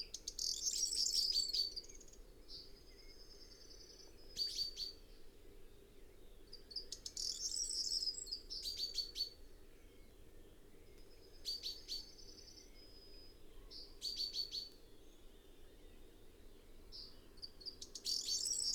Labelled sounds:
Corn Bunting (Emberiza calandra)
- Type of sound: song